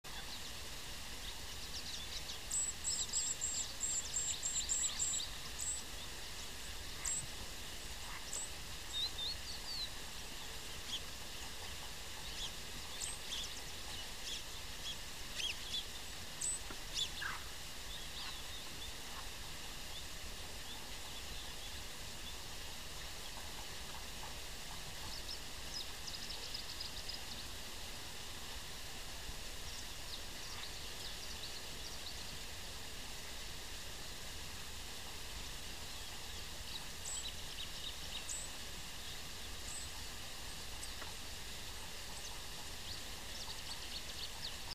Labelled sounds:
Yellow-crowned Bishop (Euplectes afer)
- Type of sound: call, song
- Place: brazo del este, sevilla, andalucía, Spain
- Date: 2016-09-25